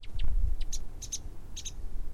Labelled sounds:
Song Thrush (Turdus philomelos)
- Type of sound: call
- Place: Inishbofin, County Galway, Ireland
- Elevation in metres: 20
- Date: 2014-12-08 14:30
- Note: More context is given about this call in XC206214. Circumstances of the present recording involved a startled Song Thrush flying off and disappearing among young trees (less than 2m tall). Upon departure the bird uttered two rapid 'chup' notes and then added what I refer to as 'chinking' syllables, analogous to those produced by a Blackbird (although not quite the same)